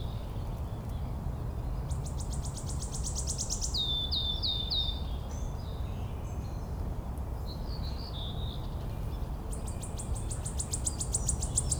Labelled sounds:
Wood Warbler (Phylloscopus sibilatrix)
- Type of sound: song